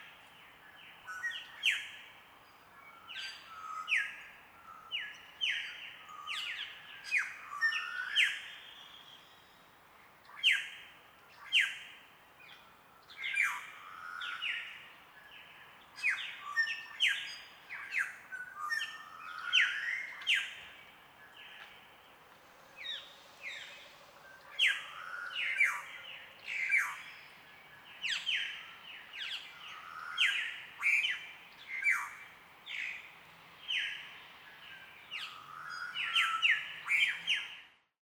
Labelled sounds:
Australasian Figbird (Sphecotheres vieilloti)
- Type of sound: song